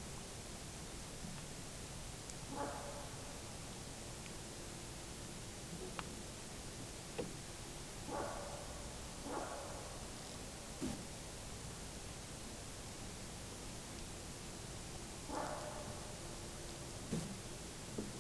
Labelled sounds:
Ural Owl (Strix uralensis)
- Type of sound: alarm call